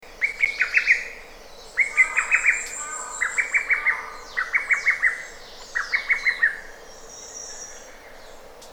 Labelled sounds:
Lesser Cuckoo (Cuculus poliocephalus)
- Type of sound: song
- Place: Miyake-jima, lakeside (2), Japan
- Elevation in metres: 60
- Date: 2013-06-18 10:46